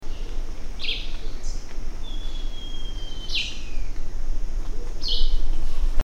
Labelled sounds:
Great Curassow (Crax rubra)
- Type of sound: call
- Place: PN Santa Rosa, Guanacaste, Costa Rica
- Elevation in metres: 300
- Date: 2007-06-29 07:00